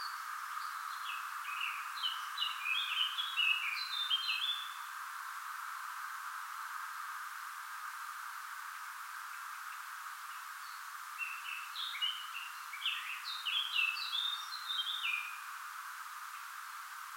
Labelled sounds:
Eurasian Blackcap (Sylvia atricapilla)
- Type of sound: song